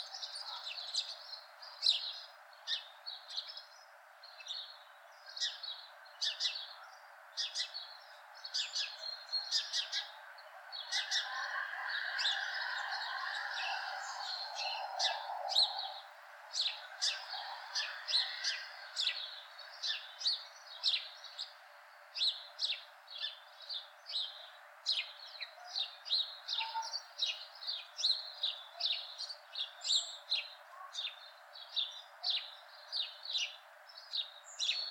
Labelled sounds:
Eurasian Tree Sparrow (Passer montanus)
- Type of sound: song